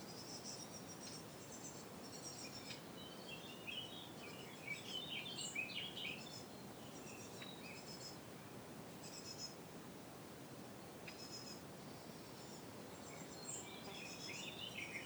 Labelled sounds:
Great Tit (Parus major)
- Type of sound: begging call